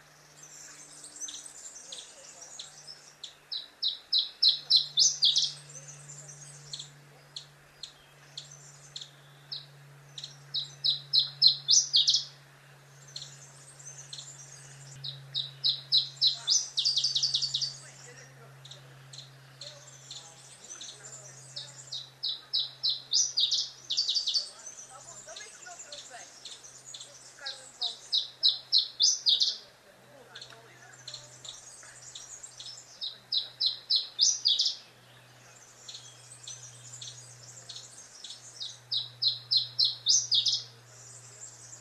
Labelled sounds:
Iberian Chiffchaff (Phylloscopus ibericus)
- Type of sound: song